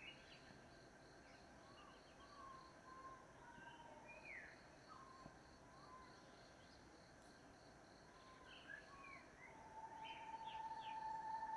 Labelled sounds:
Asian Barred Owlet (Glaucidium cuculoides)
- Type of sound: song